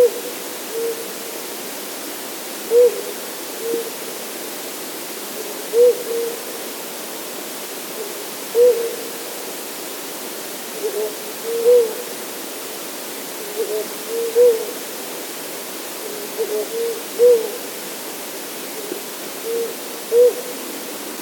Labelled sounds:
Flammulated Owl (Psiloscops flammeolus)
- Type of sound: call